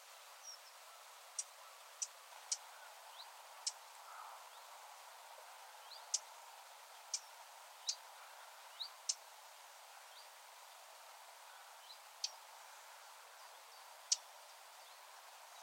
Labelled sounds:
Lesser Whitethroat (Curruca curruca)
- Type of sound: call